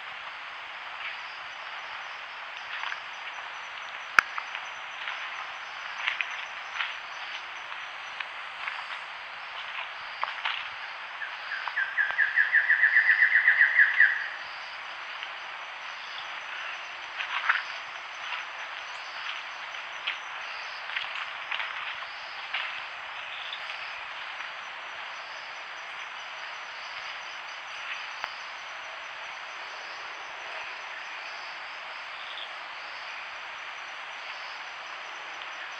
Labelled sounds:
Buff-throated Woodcreeper (Xiphorhynchus guttatus)
- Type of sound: song